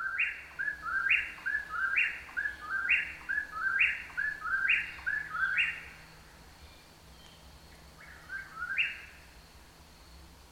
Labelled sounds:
Eastern Whip-poor-will (Antrostomus vociferus)